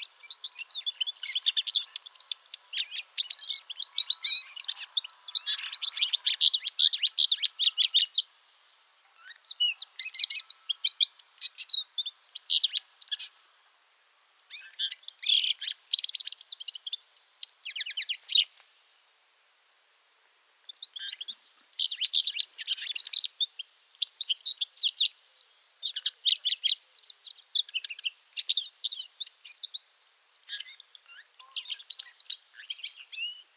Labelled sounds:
Lawrence's Goldfinch (Spinus lawrencei)